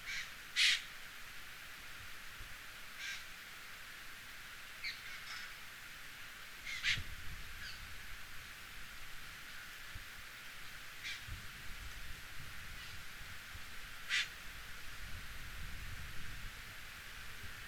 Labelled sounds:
Bushy-crested Jay (Cyanocorax melanocyaneus)
- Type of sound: call